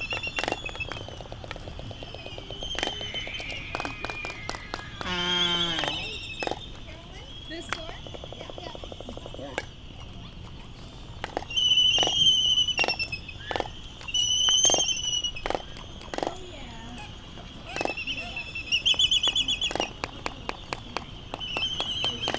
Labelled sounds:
Laysan Albatross (Phoebastria immutabilis)